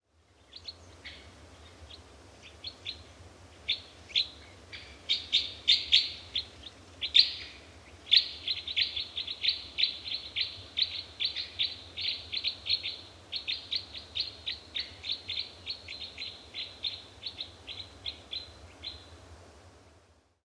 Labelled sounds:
Red Crossbill (Loxia curvirostra)
- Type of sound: flight call
- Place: Sönnerstgrundet, Umeå, Västerbottens län, Sweden
- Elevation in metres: 0
- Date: 2023-10-18 08:00